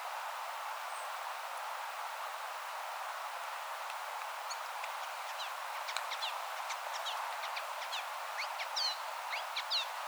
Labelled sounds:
Golden-backed Mountain Tanager (Cnemathraupis aureodorsalis)